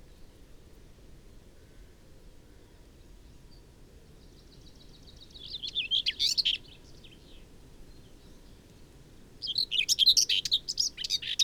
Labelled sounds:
Common Whitethroat (Curruca communis)
- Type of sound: song